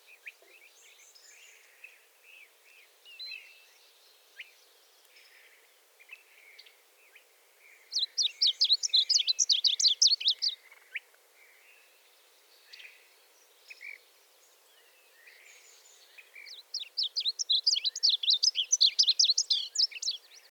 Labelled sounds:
Varied Bunting (Passerina versicolor)
- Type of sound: song